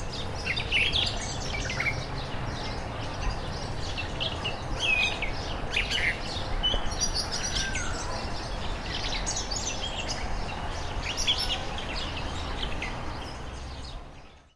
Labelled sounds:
Song Thrush (Turdus philomelos)
- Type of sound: song